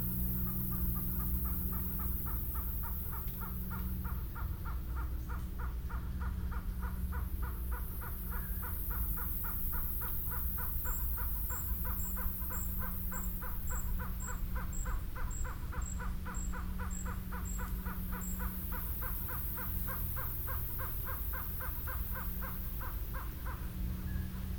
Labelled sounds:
Slaty-tailed Trogon (Trogon massena)
- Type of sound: song